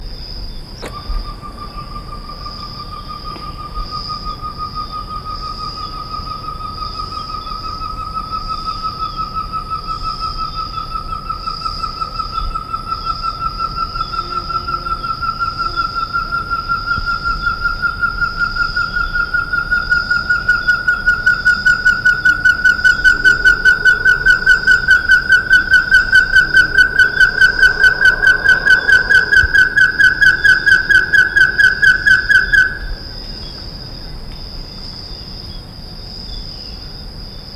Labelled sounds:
Schwartz's Antthrush (Chamaeza turdina)
- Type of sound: song
- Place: Rancho Grande area, Aragua, Venezuela
- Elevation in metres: 1200
- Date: 1995-03-26
- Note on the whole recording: ID certainty 100%. (Archiv. tape 16 side A track 34 seq. A)